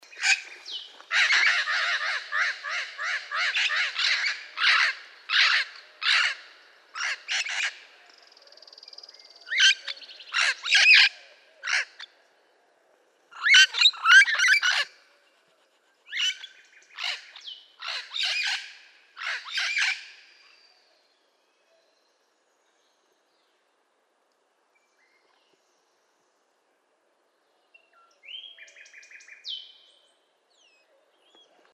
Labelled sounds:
Lilac-crowned Amazon (Amazona finschi)
- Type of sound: call
- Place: Rancho Santa Barbara, Sonora, Mexico
- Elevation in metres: 1300
- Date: 2018-05-11 06:57
- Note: pair flushing and taking off, calling as departing